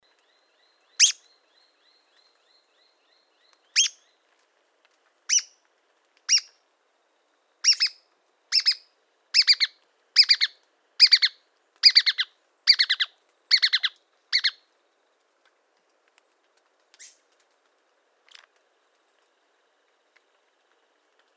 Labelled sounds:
Trilling Tapaculo (Scytalopus parvirostris)
- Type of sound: call
- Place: Paty Trail, Huanuco, Peru
- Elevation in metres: 2400
- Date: 2009-12-09 08:00
- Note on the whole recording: calls from a female plumaged bird